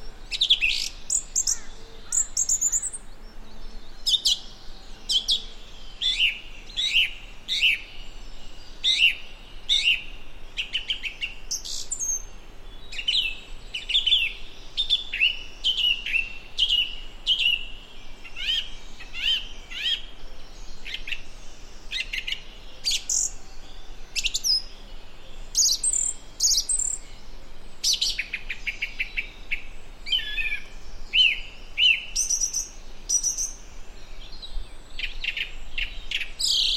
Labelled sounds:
Song Thrush (Turdus philomelos)
- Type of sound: song